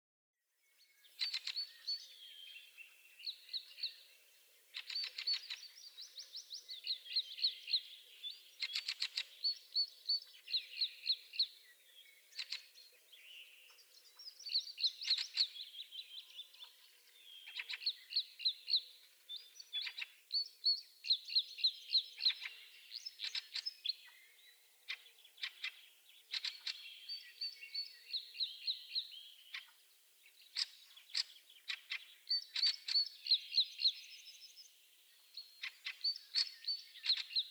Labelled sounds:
Red Crossbill (Loxia curvirostra)
- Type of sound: song
- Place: Helgøya, Ringsaker, Hedmark, Norway
- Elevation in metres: 280
- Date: 2016-05-05 05:30